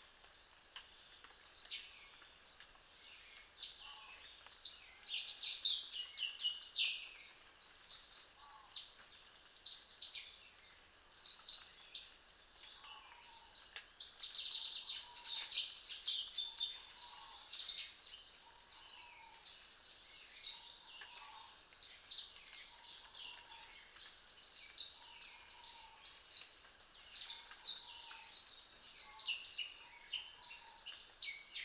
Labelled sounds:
Ochre-breasted Tanager (Chlorothraupis stolzmanni)
- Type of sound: song